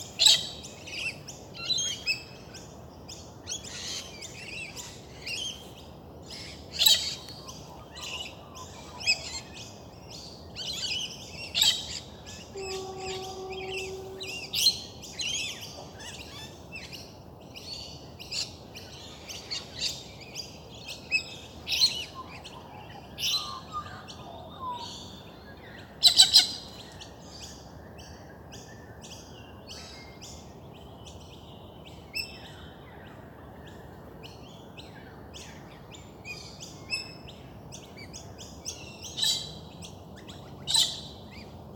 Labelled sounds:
Galah (Eolophus roseicapilla)
- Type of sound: call
- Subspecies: albiceps
- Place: Aspley, Brisbane City, Queensland, Australia
- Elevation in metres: 30
- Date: 2020-09-25 06:48